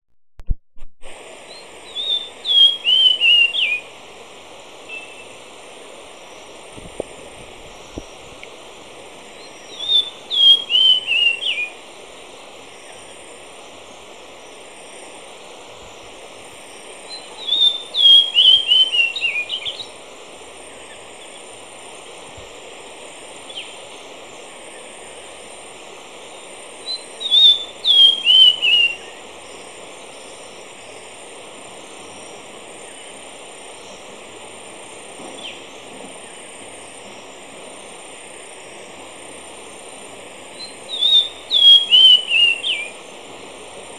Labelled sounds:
Blue-black Grosbeak (Cyanoloxia cyanoides)
- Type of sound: song
- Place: Bosque del Rio Tigre Lodge, Osa Peninsula, Costa Rica
- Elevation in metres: 130
- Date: 2011-03-07 09:00